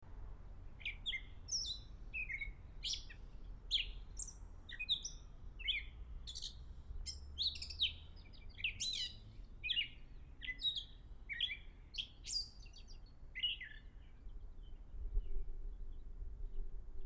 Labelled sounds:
Grey Catbird (Dumetella carolinensis)
- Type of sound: song
- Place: Indiana (near Bloomington), Monroe County, Indiana, United States
- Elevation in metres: 220
- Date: 2017-07-14 12:30